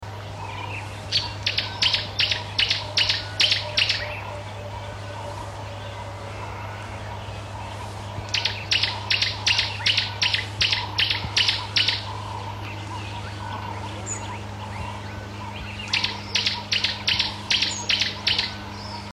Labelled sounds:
Green-backed Camaroptera (Camaroptera brachyura)
- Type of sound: song
- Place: Pafuri Picnic Area-Kruger, Limpopo, South Africa
- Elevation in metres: 206
- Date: 2003-10-13